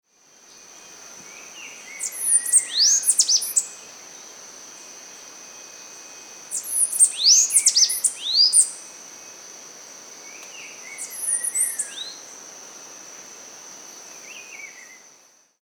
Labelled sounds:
Bananaquit (Coereba flaveola)
- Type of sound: song
- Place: Mont Itoupé, French Guiana
- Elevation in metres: 750
- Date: 2010-10-04